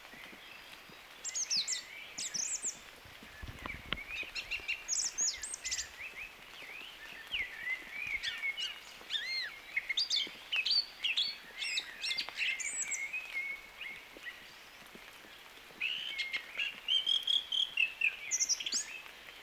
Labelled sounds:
Song Thrush (Turdus philomelos)
- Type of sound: song